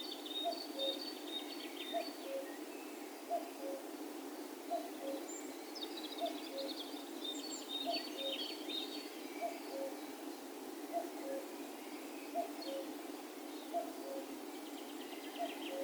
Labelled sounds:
European Robin (Erithacus rubecula)
- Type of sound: song